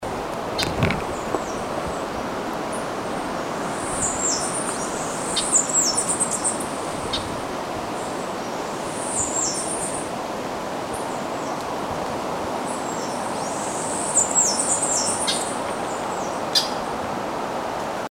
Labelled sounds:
Puerto Rican Oriole (Icterus portoricensis)
- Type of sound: call
- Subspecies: portoricensis
- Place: Cambelache Forest, Puerto Rico
- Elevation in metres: 25
- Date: 2009-03-29 11:10
- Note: Natural calls (the hard 'chep') of a bird in canopy of semi-humid forest